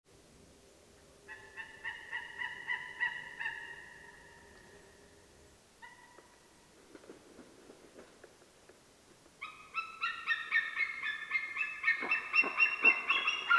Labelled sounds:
White-tailed Eagle (Haliaeetus albicilla)
- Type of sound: call
- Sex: female, male
- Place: Västra Götaland, Sweden
- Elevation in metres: 140
- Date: 2014-02-20 10:00
- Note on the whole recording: Call from a pair on nest